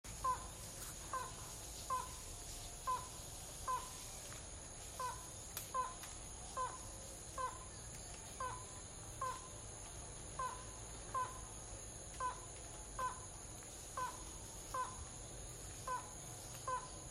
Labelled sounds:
Slaty-legged Crake (Rallina eurizonoides)
- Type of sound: call
- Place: badureliya western province, Sri Lanka
- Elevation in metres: 30
- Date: 2020-04-06 06:00